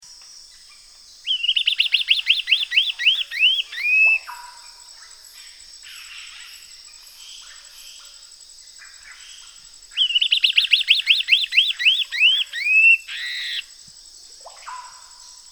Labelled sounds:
Lunulated Antbird (Oneillornis lunulatus)
- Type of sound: song
- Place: Napo Wildlife Center, Orellana, Ecuador
- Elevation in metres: 250
- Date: 2012-01-30 09:30
- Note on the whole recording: response to playback from a male bird at a good-sized antswarm. In response to playback the bird flew away from the swarm and sang on a perch about 1m off the ground near the source of playback